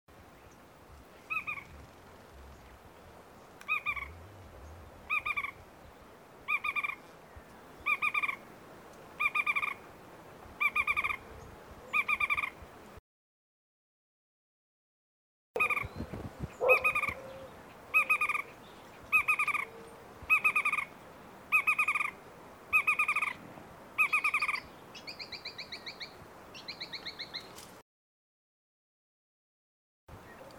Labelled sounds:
Unicolored Tapaculo (Scytalopus unicolor)
- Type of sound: song
- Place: Bosque Cachil, Peru
- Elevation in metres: 2500
- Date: 2010-07-25 08:20
- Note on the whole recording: cuts 1,2,4, counting song in response to playback; cut 4, song in response to playback. recoded along enterance road to B. Cachil in semi-humid scrub